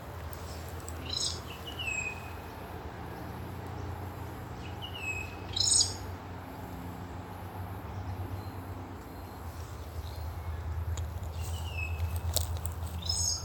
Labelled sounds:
Buff-banded Rail (Hypotaenidia philippensis)
- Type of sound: call
- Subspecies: mellori
- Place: Nudgee Beach, Brisbane City, Queensland, Australia
- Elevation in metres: 0
- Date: 2020-11-13 10:15
- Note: multi-note call possibly territorial or contact (I believe there were two birds nearby, though only one was calling); same bird as in XC602309 and XC602311; similar to call in XC442303